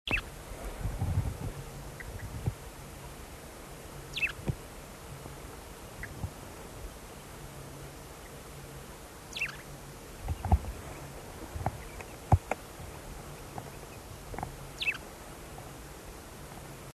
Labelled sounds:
Papuan Grassbird (Cincloramphus macrurus)
- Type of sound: call
- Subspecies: alpinus
- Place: near Lake Habbema, Snow Mountains, Papua, Indonesia
- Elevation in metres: 3350
- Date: 2002-06-27 10:00
- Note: near the lake, but a bit higher